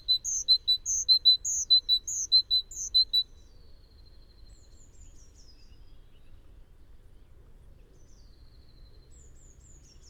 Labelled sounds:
Great Tit (Parus major)
- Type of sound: call